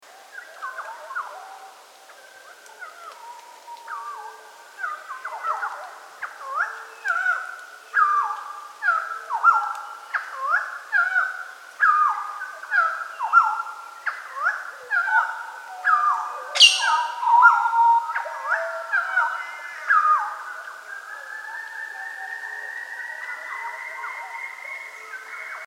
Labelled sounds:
New Guinea Friarbird (Philemon novaeguineae)
- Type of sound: song
- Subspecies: novaeguineae
- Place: Varirata National Park, National Capital District, Papua New Guinea
- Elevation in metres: 850
- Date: 2016-09-04 06:55